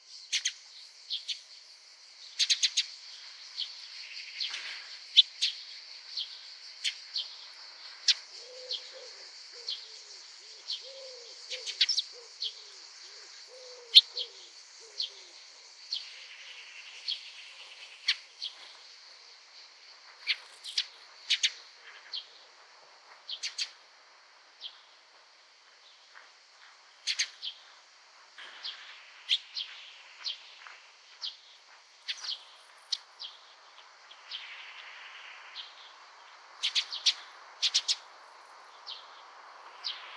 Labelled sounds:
Eurasian Tree Sparrow (Passer montanus)
- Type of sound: call, family, various calls
- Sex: female, male
- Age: juvenile
- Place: Saint-Pons-de-Mauchiens, Hérault, Occitanie, France
- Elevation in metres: 90
- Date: 2017-07-02 09:00